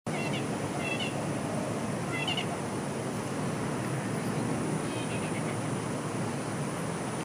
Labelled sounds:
Lesser Nighthawk (Chordeiles acutipennis)
- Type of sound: flight call
- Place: San Marcos, Hays County, Texas, United States
- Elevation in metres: 180
- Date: 2015-07-05 20:50